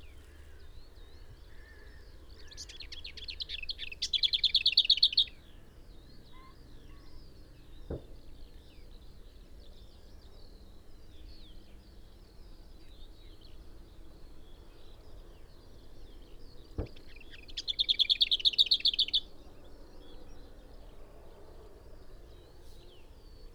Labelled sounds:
Lesser Whitethroat (Curruca curruca)
- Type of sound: song
- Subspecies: curruca
- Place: Ryedale District (near Helperthorpe), North Yorkshire, England, United Kingdom
- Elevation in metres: 80
- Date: 2023-05-09 07:16